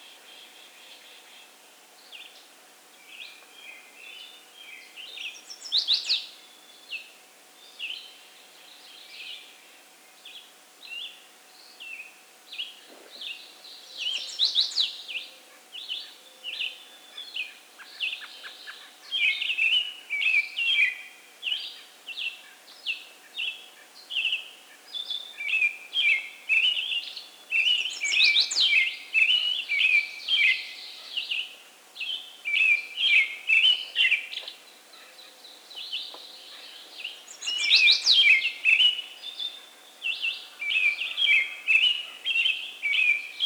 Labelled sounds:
Chestnut-sided Warbler (Setophaga pensylvanica)
- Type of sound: song